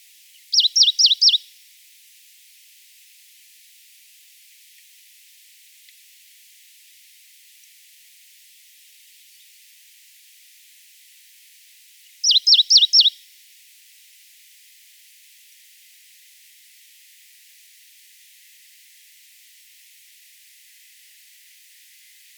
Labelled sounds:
Dusky Warbler (Phylloscopus fuscatus)
- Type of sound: song